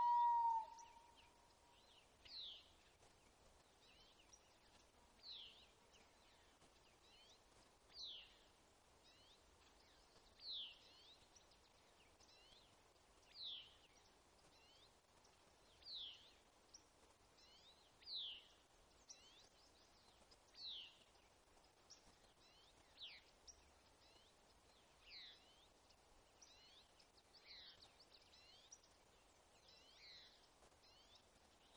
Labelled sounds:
Common Loon (Gavia immer)
- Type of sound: call